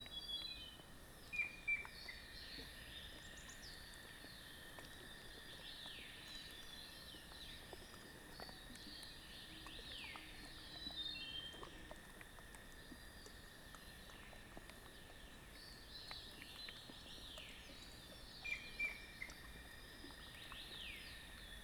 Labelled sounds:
Grey-headed Woodpecker (Picus canus)
- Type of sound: song
- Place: Datong Township, Yilan County, Taiwan Province, Taiwan
- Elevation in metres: 1600
- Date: 2015-06-20 07:36